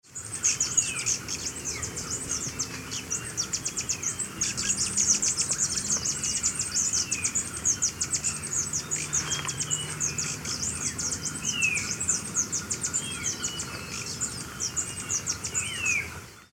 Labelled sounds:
Tyrian Metaltail (Metallura tyrianthina)
- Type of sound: call
- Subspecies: quitensis
- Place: Pichincha: Pasochoa, Ecuador
- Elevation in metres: 3170
- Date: 1993-01-27 8:00